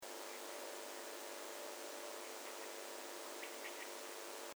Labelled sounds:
Common Quail (Coturnix coturnix)
- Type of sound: call, flight call, nocturnal flight call, song
- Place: Mortel, Mook en Middelaar, Limburg, Netherlands
- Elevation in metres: 20
- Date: 2020-05-26 02:55